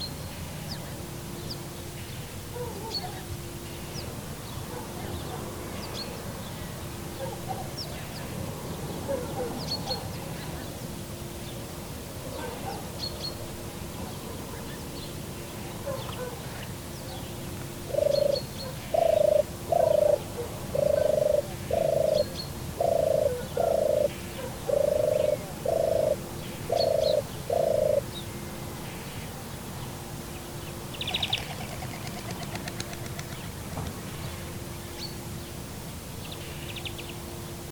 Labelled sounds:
European Turtle Dove (Streptopelia turtur)
- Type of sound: song and nuptial flight